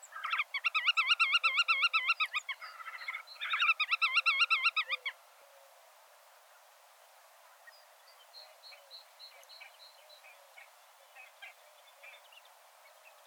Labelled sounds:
Black-tailed Godwit (Limosa limosa)